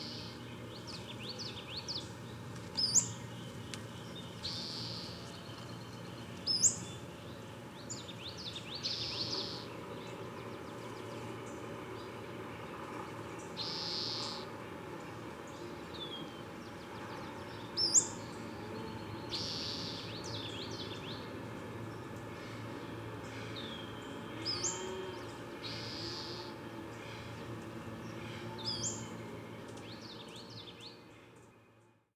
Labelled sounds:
Pacific-slope Flycatcher (Empidonax difficilis)
- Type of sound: call